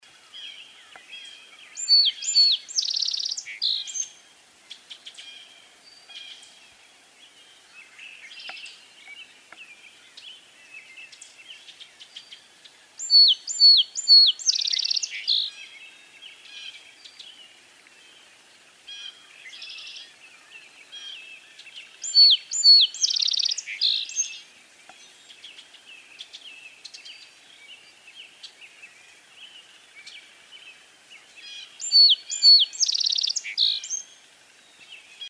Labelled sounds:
Song Sparrow (Melospiza melodia)
- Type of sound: song
- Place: Bald Mountain Park, South RA, Oakland County, MI, United States
- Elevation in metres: 280
- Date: 2016-04-17 07:00